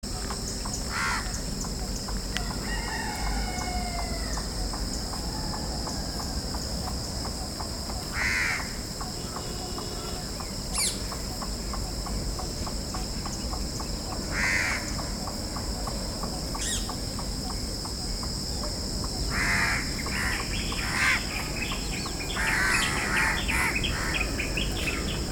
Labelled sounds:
House Crow (Corvus splendens)
- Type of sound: call
- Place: Bardez (near Calangute), North Goa, Goa, India
- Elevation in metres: 10
- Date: 2013-11-30 05:30